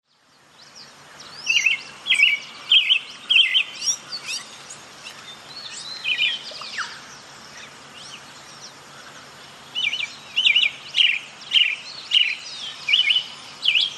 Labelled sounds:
Black-billed Thrush (Turdus ignobilis)
- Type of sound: song
- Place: Tundayme (ECSA camp), Zamora Chinchipe, Ecuador
- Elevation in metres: 850
- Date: 2018-11-28 07:30